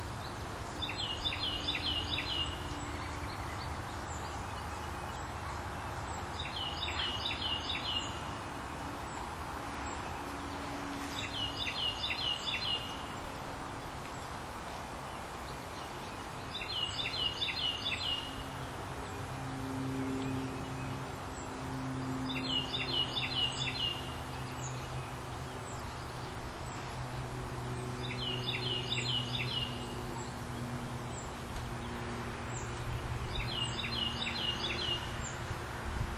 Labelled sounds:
Carolina Wren (Thryothorus ludovicianus)
- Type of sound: song
- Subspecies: ludovicianus
- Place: My old yard, Ossining, New York, United States
- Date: 2011-05-06 17:00